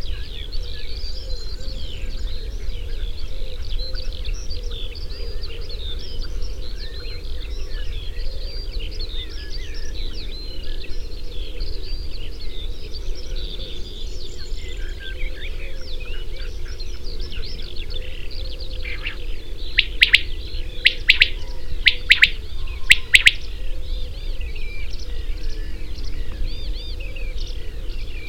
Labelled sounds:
Common Quail (Coturnix coturnix)
- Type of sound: call